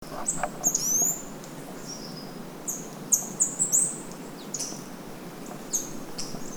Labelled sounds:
Brown Tanager (Orchesticus abeillei)
- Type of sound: call
- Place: Monte Alegre, Telêmaco Borba, Paraná, Brazil
- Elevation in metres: 850
- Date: 2014-07-22 07:30
- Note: FCF01110 - Fonoteca Casa da Floresta